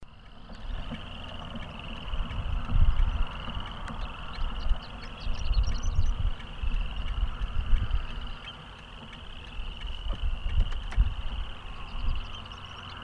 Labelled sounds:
Sanderling (Calidris alba)
- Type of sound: call
- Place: Mile 6 Split Pond, Glacier County, Montana, United States
- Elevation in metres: 1200
- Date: 2015-05-23 13:32